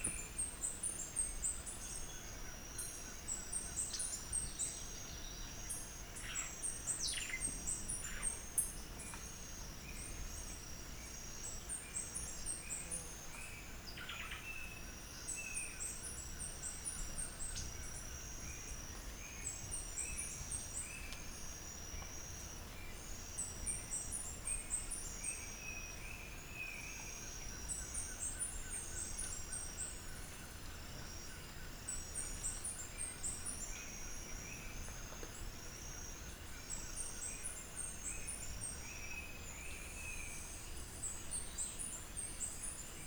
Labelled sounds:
Dusky-faced Tanager (Mitrospingus cassinii)
- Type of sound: song
- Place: Torti, San Francisco Nature Reserve, Panama
- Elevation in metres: 320
- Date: 2017-02-10 06:40
- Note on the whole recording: The high, thin notes throughout this recording are from Dusky-faced Tanagers as they foraged in small trees by a creek, about 2-3 m above head height, about 4-10 m from me